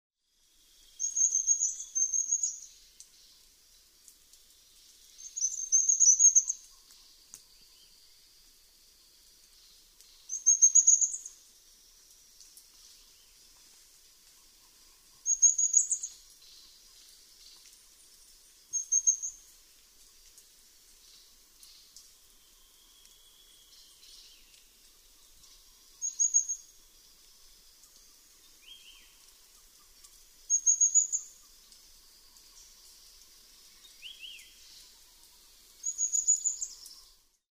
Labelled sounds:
Green Jery (Neomixis viridis)
- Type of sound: song
- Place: Ranomafana National Park, Fianarantsoa, Madagascar
- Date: 2012-10-22 09:00